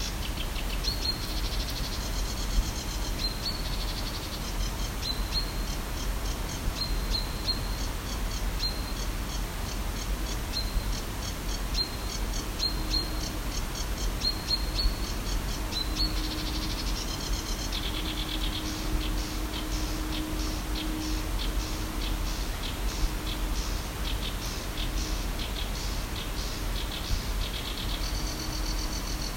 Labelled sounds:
Sedge Warbler (Acrocephalus schoenobaenus)
- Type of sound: song